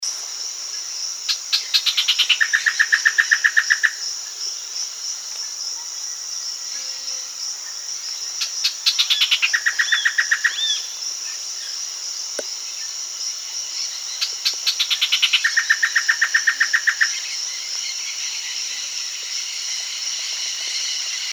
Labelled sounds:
Chattering Gnatwren (Ramphocaenus sticturus)
- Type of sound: song
- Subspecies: obscurus
- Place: Portillo, S of Iberia, Madre de Dios, Peru
- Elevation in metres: 300
- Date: 2011-11-19 07:20
- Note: Response to playback from a new individual about 2m up in dense Guadua bamboo and vine tangles along the edge of a field